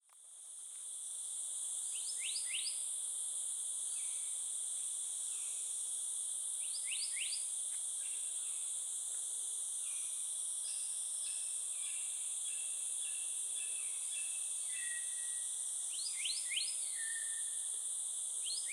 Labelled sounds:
Black-naped Monarch (Hypothymis azurea)
- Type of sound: song
- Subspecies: tytleri
- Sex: male
- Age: adult
- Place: Kala Pathar, Andaman and Nicobar Islands, India
- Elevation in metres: 80
- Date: 2022-12-17 07:00